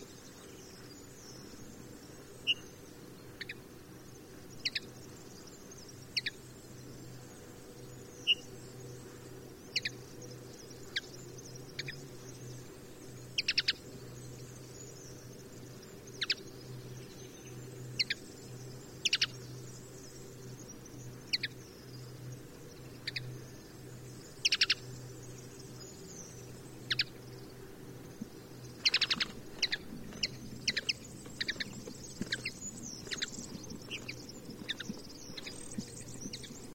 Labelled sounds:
Common Linnet (Linaria cannabina)